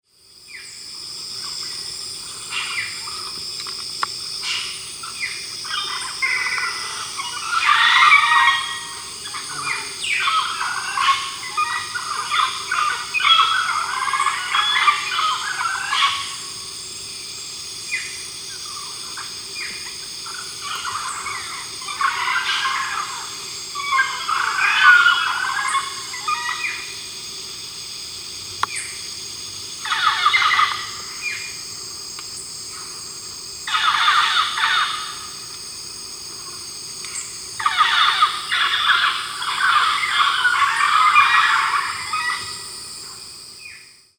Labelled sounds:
Southern Mealy Amazon (Amazona farinosa)
- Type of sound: call, calls
- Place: Sucumbíos: 'Sacha Lodge', n bank Río Napo, Ecuador
- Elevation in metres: 230
- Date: 1995-02-19 09:40